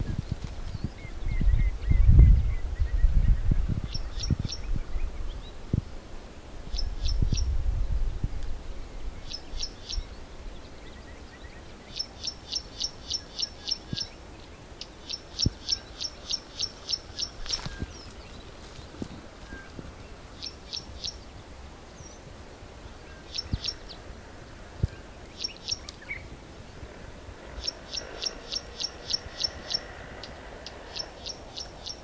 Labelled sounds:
Drakensberg Prinia (Prinia hypoxantha)
- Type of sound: call
- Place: Maluti-a-Phofung Local Municipality (near Harrismith), Thabo Mofutsanyane, Free State, South Africa
- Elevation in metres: 1900
- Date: 2009-09-18 08:00